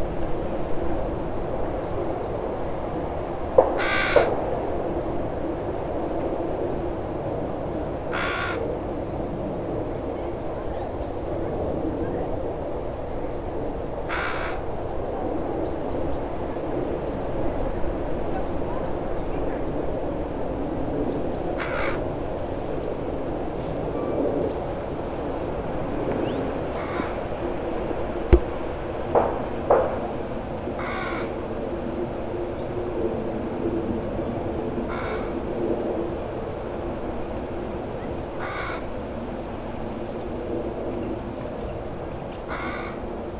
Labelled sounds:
Carrion Crow (Corvus corone)
- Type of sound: call